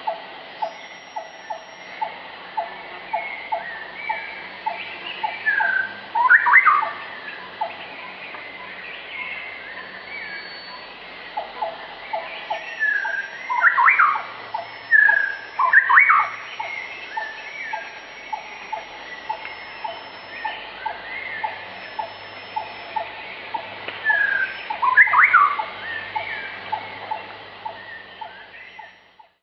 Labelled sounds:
White-rumped Shama (Copsychus malabaricus)
- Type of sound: song